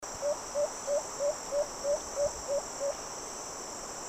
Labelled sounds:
Bar-tailed Cuckoo-Dove (Macropygia nigrirostris)
- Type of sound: song
- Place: Kei River near Kumul Lodge, Enga Province, Papua New Guinea
- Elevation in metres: 1600
- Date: 2009-08-08 11:00
- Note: missing a couple of notes at the beginning